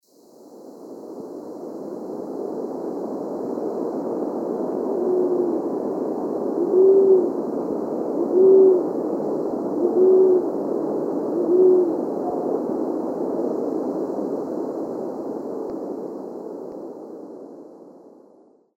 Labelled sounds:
Chilean Pigeon (Patagioenas araucana)
- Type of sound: song
- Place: Cerro Nielol, IX Region, Chile
- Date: 2003-02-19